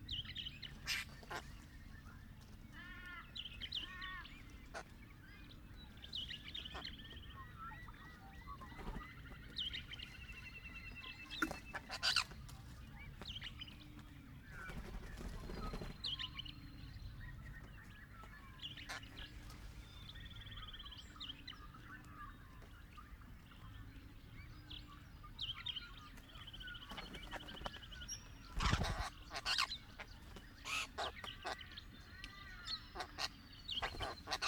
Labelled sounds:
Apostlebird (Struthidea cinerea)
- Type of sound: call